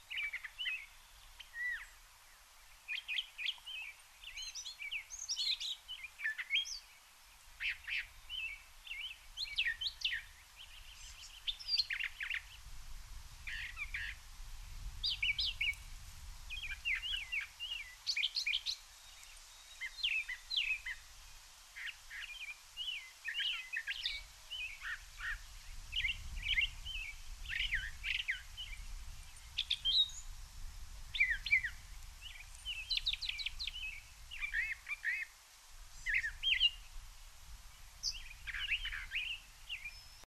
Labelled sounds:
Brown Thrasher (Toxostoma rufum)
- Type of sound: song